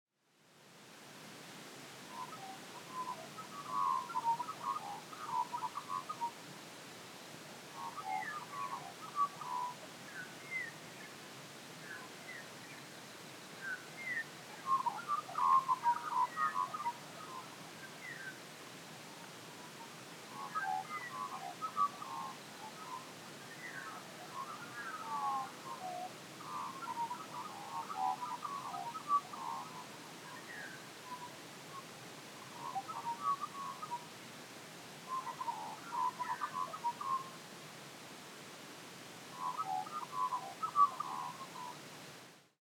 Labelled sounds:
Australian Magpie (Gymnorhina tibicen)
- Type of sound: song
- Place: Paroo Darling National Park, New South Wales, Australia
- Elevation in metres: 120
- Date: 2020-08-30 23:30